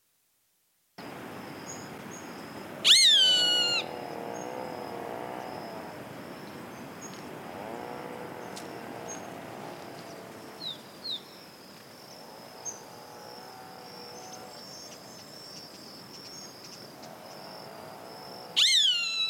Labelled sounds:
Roadside Hawk (Rupornis magnirostris)
- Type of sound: song
- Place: Río Gazaunta cuenca alta, Miralindo, Medina, Cundinamarca, Colombia
- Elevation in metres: 1200